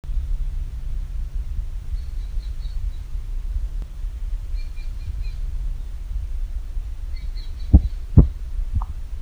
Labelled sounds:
Silvery-throated Jay (Cyanolyca argentigula)
- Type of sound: call
- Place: Savegre Hotel, San Gerardo de Dota, Costa Rica
- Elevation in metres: 2400
- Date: 2017-09-27 18:00